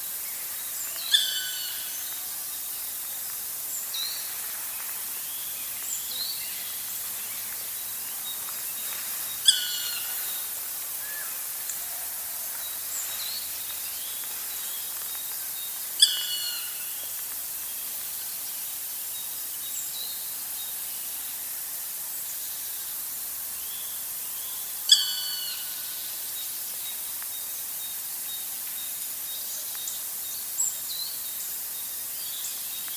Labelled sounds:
Black Woodpecker (Dryocopus martius)